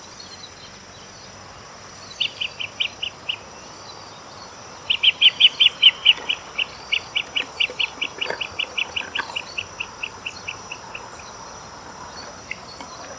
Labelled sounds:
Masked Duck (Nomonyx dominicus)
- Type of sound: call, song
- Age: adult
- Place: Setor Samambaia, mata seca, perto da UFG-Agronomia, Goiânia-Goiás, Brazil
- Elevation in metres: 750
- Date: 2020-02-24 5:54